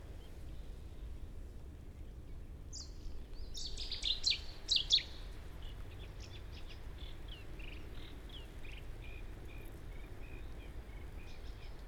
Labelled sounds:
Cetti's Warbler (Cettia cetti)
- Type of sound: song
- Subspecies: cetti
- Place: Mendip District, (near Westhay), Somerset, England, United Kingdom
- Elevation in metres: 0
- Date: 2019-04-26 11:30